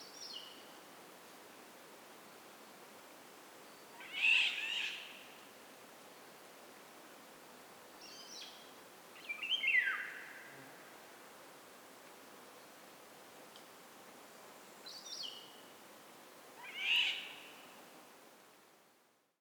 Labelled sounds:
Eurasian Golden Oriole (Oriolus oriolus)